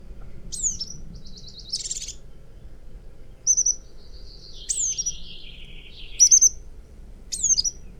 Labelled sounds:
European Crested Tit (Lophophanes cristatus)
- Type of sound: call
- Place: Montclar, Alpes-de-Haute-Provence, Provence-Alpes-Côte d'Azur, France
- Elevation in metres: 1300
- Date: 2019-06-16 14:30